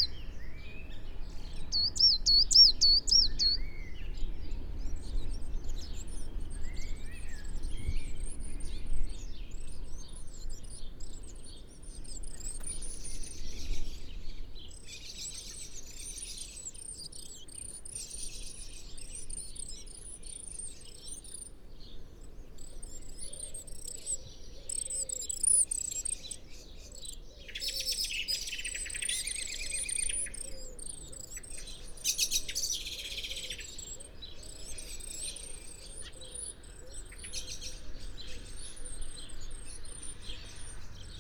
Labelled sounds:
Coal Tit (Periparus ater)
- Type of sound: song